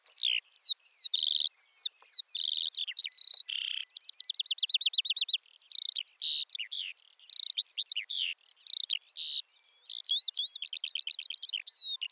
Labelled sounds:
Eurasian Skylark (Alauda arvensis)
- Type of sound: song
- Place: Asköviken, Västerås, Sweden
- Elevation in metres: 10
- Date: 2015-06-13 05:27
- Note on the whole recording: Singing in the air over a field